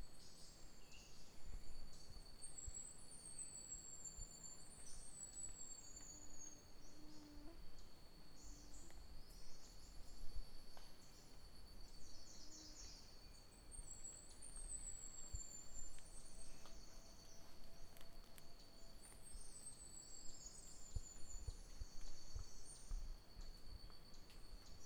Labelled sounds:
Black Tinamou (Tinamus osgoodi)
- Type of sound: song